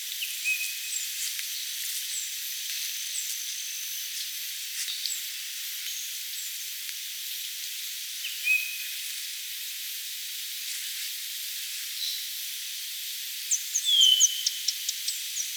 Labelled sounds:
Waller's Starling (Onychognathus walleri)
- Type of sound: song
- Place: Vikongwa camp and general area, Ndundulu, Udzungwa Mts, Tanzania
- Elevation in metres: 1510
- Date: 2018-11-02 13:08